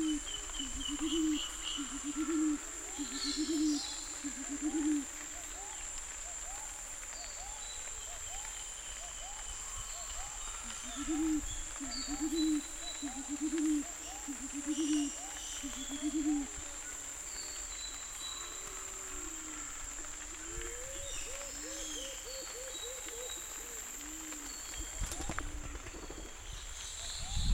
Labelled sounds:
Zoe's Imperial Pigeon (Ducula zoeae)
- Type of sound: song